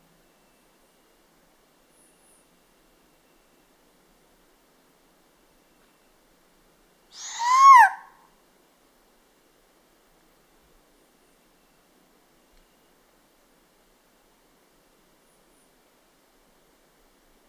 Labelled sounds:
Black-banded Owl (Strix huhula)
- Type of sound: call